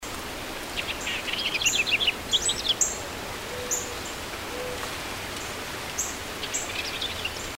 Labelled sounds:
House Wren (Troglodytes aedon)
- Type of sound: song
- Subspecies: aedon
- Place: Honeymoon Island State Park, Dunedin, Pinellas, Florida, United States
- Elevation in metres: 0
- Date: 2013-04-14 08:30
- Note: In mixed understory on sandy soil